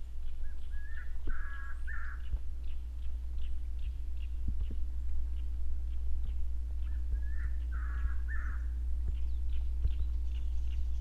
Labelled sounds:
Chestnut-crowned Antpitta (Grallaria ruficapilla)